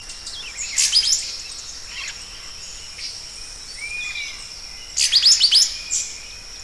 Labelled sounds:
Black-faced Grosbeak (Caryothraustes poliogaster)